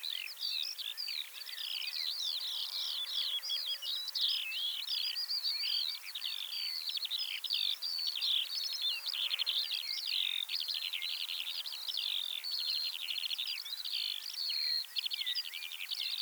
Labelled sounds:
Eurasian Skylark (Alauda arvensis)
- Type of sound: song